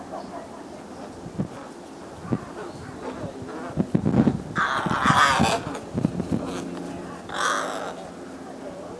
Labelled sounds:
Little Egret (Egretta garzetta)
- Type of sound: alarm call, call, flight call
- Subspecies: garzetta
- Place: Knott End-on-Sea, Fylde, Lancashire, England, United Kingdom
- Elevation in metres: 0
- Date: 2015-09-17 09:00